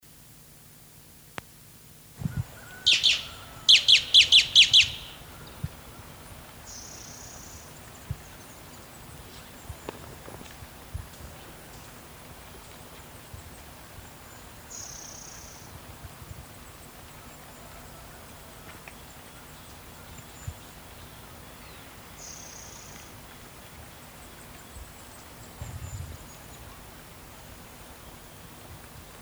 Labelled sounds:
Beautiful Jay (Cyanolyca pulchra)
- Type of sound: song
- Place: Carchi: Chilma, Ecuador
- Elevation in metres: 2265
- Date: 2002-02-10 06:40